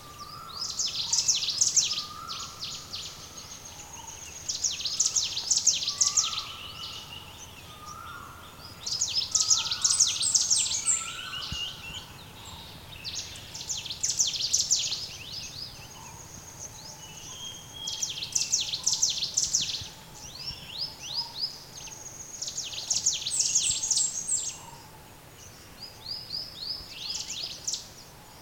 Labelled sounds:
Brown Prinia (Prinia polychroa)
- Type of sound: song
- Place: Sabsadao Station, Thablan National Park, Thailand
- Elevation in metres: 280
- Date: 2014-03-11 07:30